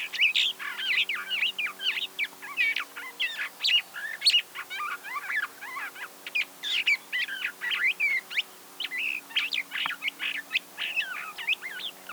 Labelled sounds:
Bendire's Thrasher (Toxostoma bendirei)
- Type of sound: song